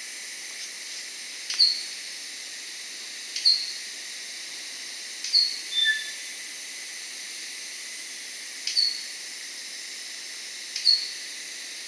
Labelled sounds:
Hair-crested Drongo (Dicrurus hottentottus)
- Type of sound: call